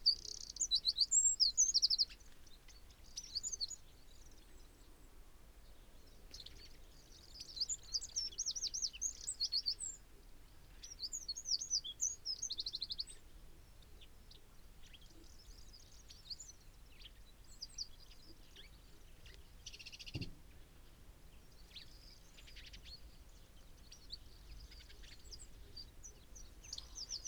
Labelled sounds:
Eurasian Wren (Troglodytes troglodytes)
- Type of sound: song